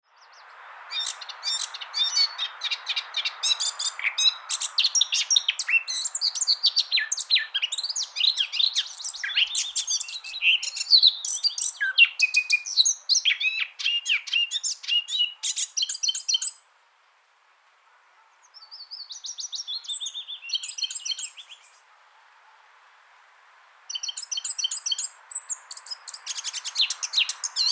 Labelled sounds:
Eurasian Blackcap (Sylvia atricapilla)
- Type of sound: song
- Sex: male
- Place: Mława (near Mlawa), Mława County, Masovian Voivodeship, Poland
- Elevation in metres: 140
- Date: 2014-06-15 13:00
- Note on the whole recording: Habitat: garden in the suburbs